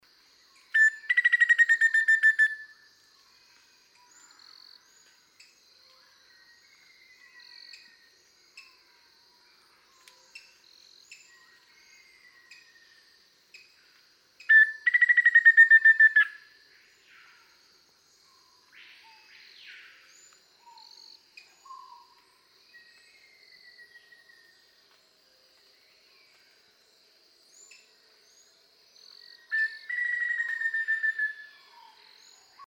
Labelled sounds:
Black-faced Antthrush (Formicarius analis)
- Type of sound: song
- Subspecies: analis
- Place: Serra dos Carajás. Águas Claras, Brazil
- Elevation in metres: 390
- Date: 2005-10-24 06:44